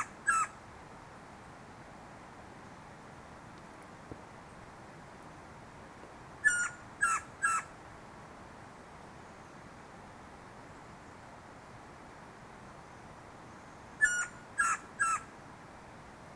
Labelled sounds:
Red-and-white Antpitta (Grallaria erythroleuca)
- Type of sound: song